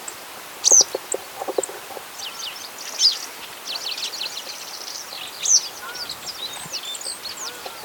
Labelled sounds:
Eastern Yellow Wagtail (Motacilla tschutschensis)
- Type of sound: call
- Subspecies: macronyx
- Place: Ikh Tashgay, Dornod, Mongolia
- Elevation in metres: 700
- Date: 2019-07-21 08:00